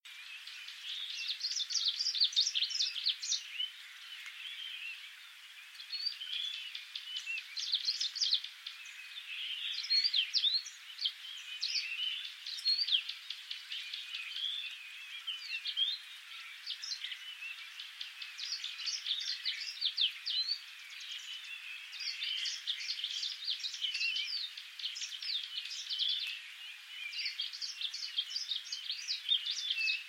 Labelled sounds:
Reichenow's Seedeater (Crithagra reichenowi)
- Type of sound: song
- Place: Maasai lodge, Nairobi, Kenya
- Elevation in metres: 1600
- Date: 2011-11-27 08:00